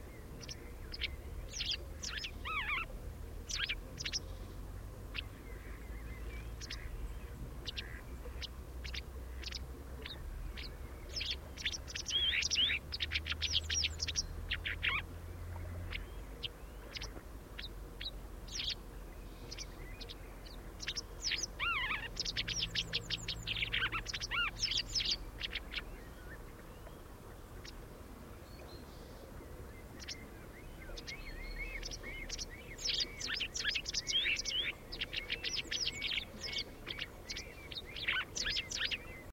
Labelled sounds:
White Wagtail (Motacilla alba)
- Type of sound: song